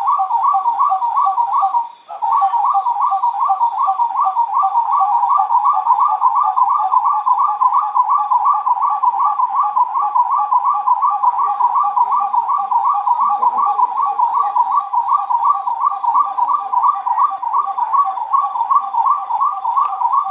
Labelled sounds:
Spot-winged Wood Quail (Odontophorus capueira)
- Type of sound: song